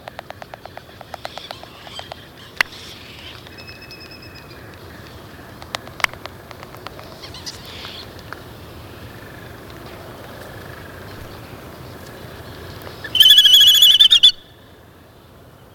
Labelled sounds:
Laysan Albatross (Phoebastria immutabilis)